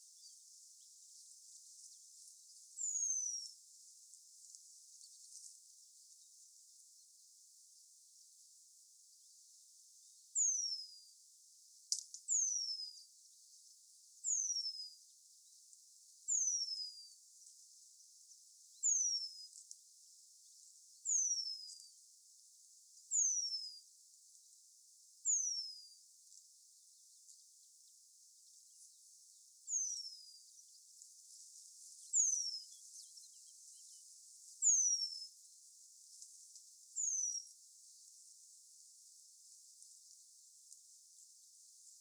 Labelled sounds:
Eurasian Penduline Tit (Remiz pendulinus)